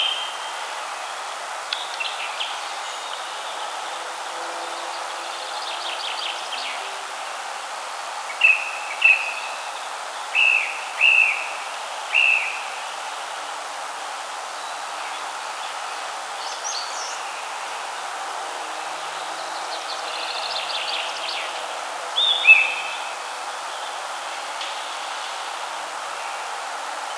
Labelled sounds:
Song Thrush (Turdus philomelos)
- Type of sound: song
- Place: Kstovo, Kstovsky District, Nizhegorodskaya oblast', Russian Federation
- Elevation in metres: 100
- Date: 2020-05-11 16:06